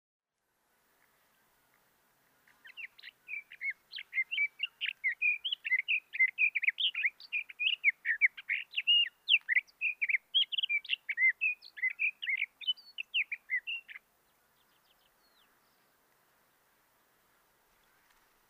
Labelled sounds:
Sage Thrasher (Oreoscoptes montanus)
- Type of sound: song
- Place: Mono Lake, south end, California, United States
- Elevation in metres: 2000
- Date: 2013-05-15 12:52